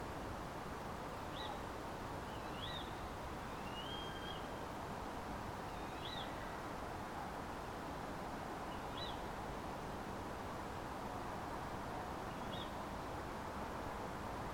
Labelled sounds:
Tawny Owl (Strix aluco)
- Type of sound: call
- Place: Great Britain (near London), Greater London, England, United Kingdom
- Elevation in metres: 70
- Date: 2020-09-11 04:00